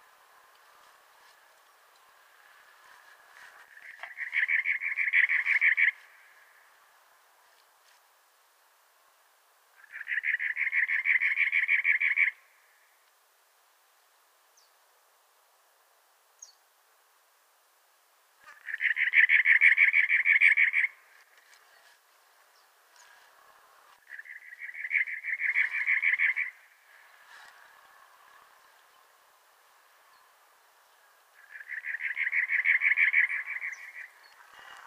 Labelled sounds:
Cactus Wren (Campylorhynchus brunneicapillus)
- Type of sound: song